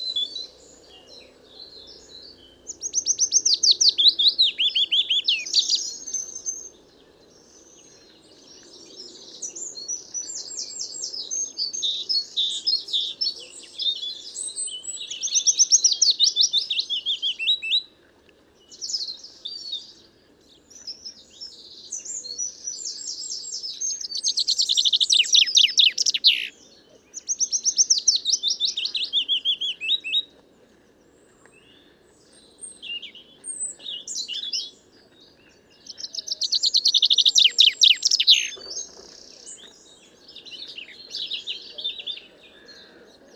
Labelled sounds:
Common Chaffinch (Fringilla coelebs)
- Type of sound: song